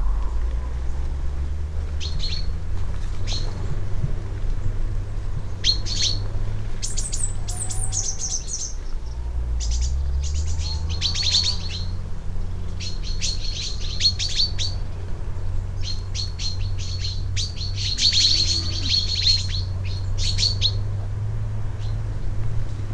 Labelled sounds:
Common Chaffinch (Fringilla coelebs)
- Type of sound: alarm call